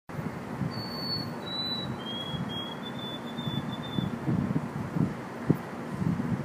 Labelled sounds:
White-throated Sparrow (Zonotrichia albicollis)
- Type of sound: song
- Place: Chicago, Cook, Illinois, United States
- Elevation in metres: 180
- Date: 2013-07-02 13:53
- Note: The recording was converted from an iPhone voice memo to .mp3 format. Bird, a white-striped adult, was in the canopy of a tree at an urban, lakefront park in Chicago